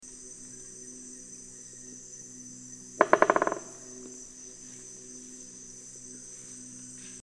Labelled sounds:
Crimson-crested Woodpecker (Campephilus melanoleucos)
- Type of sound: drumming
- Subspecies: melanoleucos
- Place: Colombia Mitu, Vaupes, Colombia
- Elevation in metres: 190
- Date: 2011-06-13 14:50